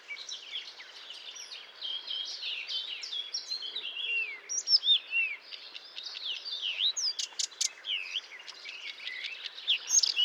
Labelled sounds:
Blyth's Reed Warbler (Acrocephalus dumetorum)
- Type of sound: song